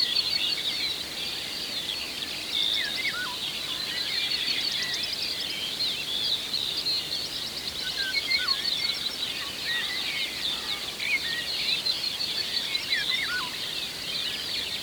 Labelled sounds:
Eurasian Golden Oriole (Oriolus oriolus)